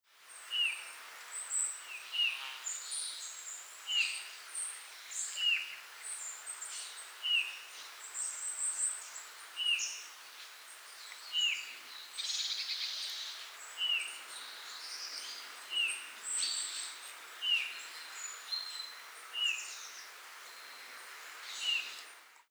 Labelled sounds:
Eurasian Bullfinch (Pyrrhula pyrrhula)
- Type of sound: call
- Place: Naturpark Stromberg-Heuchelberg, Baden-Württemberg, Germany
- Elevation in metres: 460
- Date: 2014-09-29
- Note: At the beginning of each call a very short polyphonic part. I wonder if this characterizes a specific population. Late morning in mixed forest